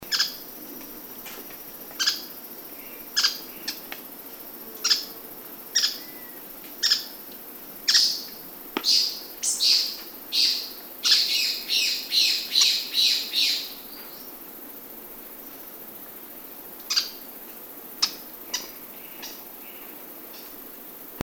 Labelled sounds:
Oustalet's Tyrannulet (Phylloscartes oustaleti)
- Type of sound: call
- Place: Boraceia Biological Station, SP state, Brazil
- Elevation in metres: 950
- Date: 2000-04-05 08:11
- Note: montane forest - with mixed flock